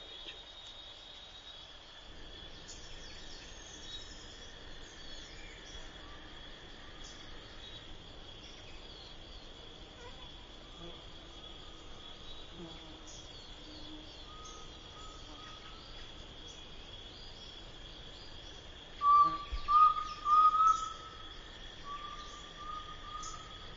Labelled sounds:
Undulated Tinamou (Crypturellus undulatus)
- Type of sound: song